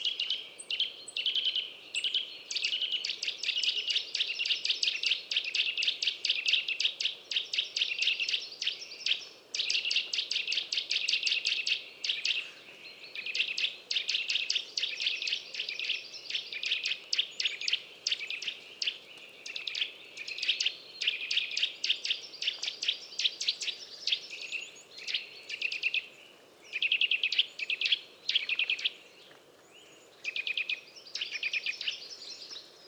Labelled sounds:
Eurasian Nuthatch (Sitta europaea)
- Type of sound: call